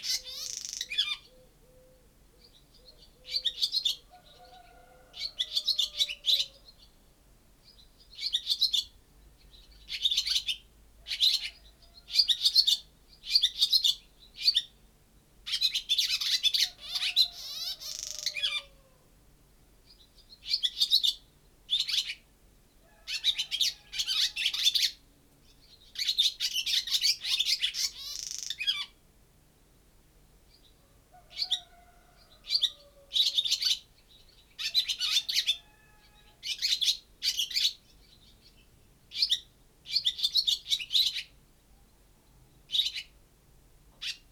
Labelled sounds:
Barn Swallow (Hirundo rustica)
- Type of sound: song